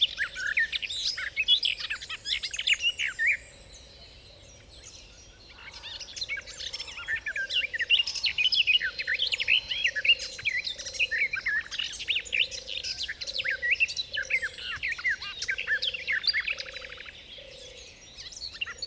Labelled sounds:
Garden Warbler (Sylvia borin)
- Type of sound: song